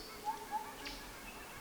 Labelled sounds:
Black-fronted Bushshrike (Chlorophoneus nigrifrons)